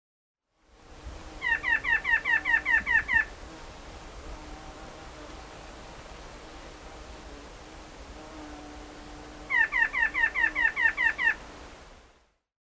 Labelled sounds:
Variable Antshrike (Thamnophilus caerulescens)
- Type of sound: song
- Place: Parque Municipal de Mucugê, Mucugê, Bahia., Brazil
- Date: 2006-05-30 7:30